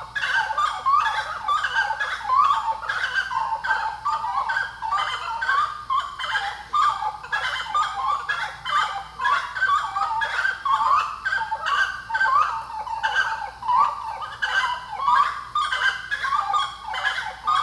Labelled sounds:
Grey-cowled Wood Rail (Aramides cajaneus)